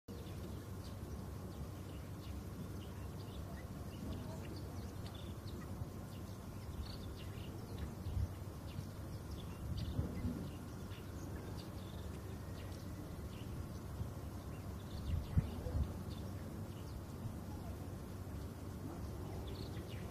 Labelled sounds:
Alpine Accentor (Prunella collaris)
- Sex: male
- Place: Parco Regionale Campo dei Fiori (near Varese), Varese, Lombardy, Italy
- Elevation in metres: 800
- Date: 2013-12-02 16:00